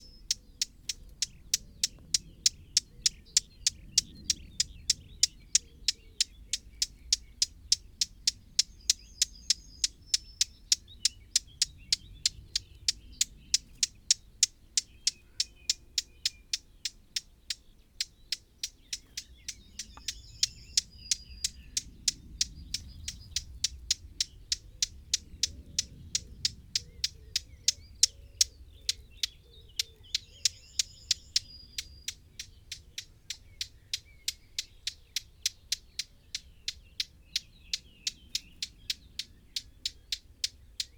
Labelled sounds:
Lesser Whitethroat (Curruca curruca)
- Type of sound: call
- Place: Ryedale District (near West Lutton), North Yorkshire, England, United Kingdom
- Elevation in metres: 100
- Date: 2016-06-14 06:46